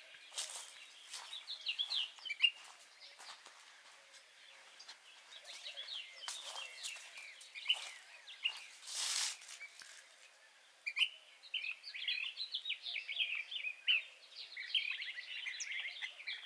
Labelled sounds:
Ash-throated Flycatcher (Myiarchus cinerascens)
- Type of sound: call